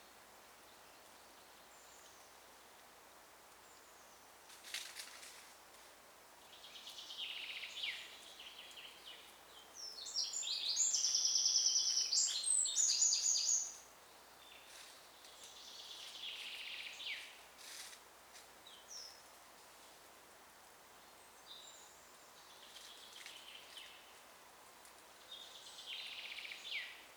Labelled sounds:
Eurasian Wren (Troglodytes troglodytes)
- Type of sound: song